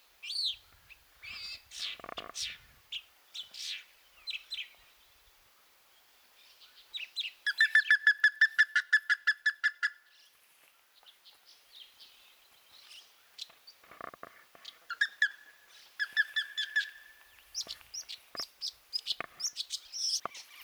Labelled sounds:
Plumbeous Ibis (Theristicus caerulescens)
- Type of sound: call